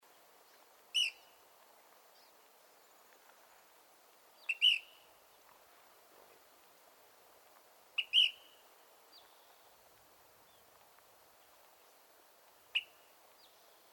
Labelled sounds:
Ash-throated Flycatcher (Myiarchus cinerascens)
- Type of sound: call
- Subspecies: cinerascens
- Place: Haiwee Creek, Inyo County, United States
- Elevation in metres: 1500
- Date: 1995-06-25